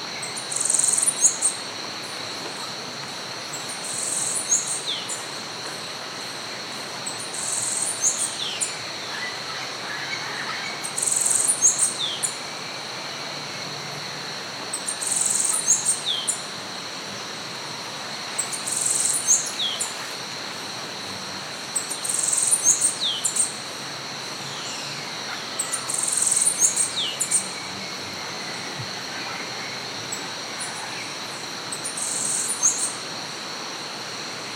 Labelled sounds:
Bananaquit (Coereba flaveola)
- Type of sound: song